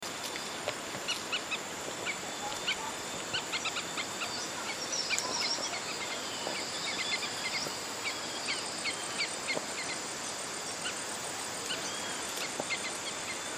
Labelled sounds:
Aplomado Falcon (Falco femoralis)
- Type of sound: call, song
- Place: Viçosa, Minas Gerais, Brazil
- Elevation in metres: 800
- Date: 2013-04-11 11:00